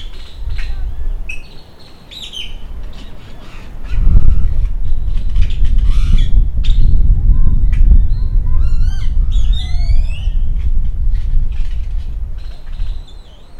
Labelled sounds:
Great-tailed Grackle (Quiscalus mexicanus)